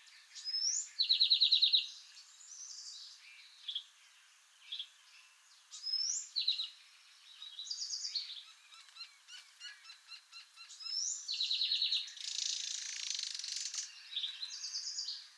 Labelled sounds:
Common Yellowthroat (Geothlypis trichas)
- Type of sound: song